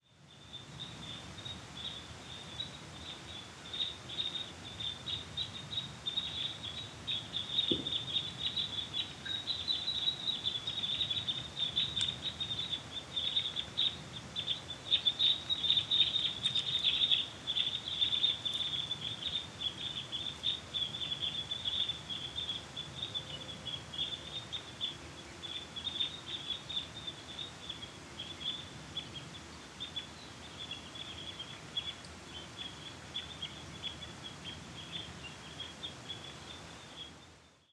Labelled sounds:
Parrot Crossbill (Loxia pytyopsittacus)
- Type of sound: flight call
- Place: Bullmark, Umeå Municipality, Västerbotten County, Sweden
- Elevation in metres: 70
- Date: 2023-09-28 09:30
- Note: SNR 32dB (ISO/ITU). Call type N21